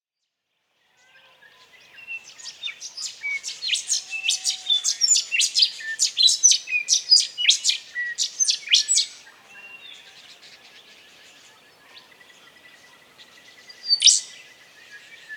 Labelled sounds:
Rufous Songlark (Cincloramphus mathewsi)
- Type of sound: call, song
- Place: Mutawintji National Park, New South Wales, Australia
- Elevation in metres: 220
- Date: 2016-09-07 07:30